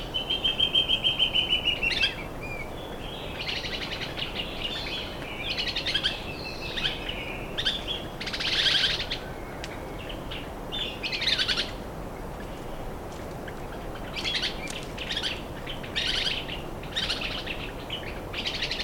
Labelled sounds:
Western Fire-eye (Pyriglena maura)